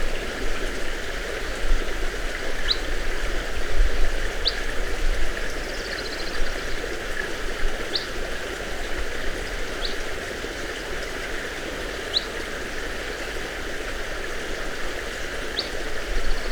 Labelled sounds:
American Dusky Flycatcher (Empidonax oberholseri)
- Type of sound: call
- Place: Kinney Creek drainage, Pocatello, Bannock County, Idaho, United States
- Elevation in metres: 1558
- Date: 2018-04-29 09:00